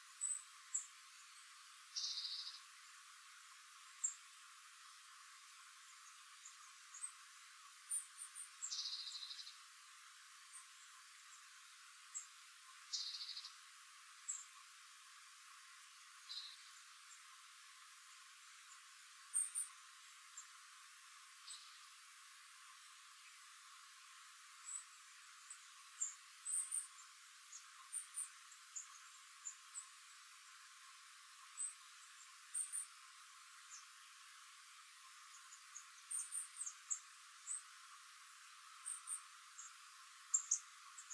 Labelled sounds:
Long-tailed Tit (Aegithalos caudatus)
- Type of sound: call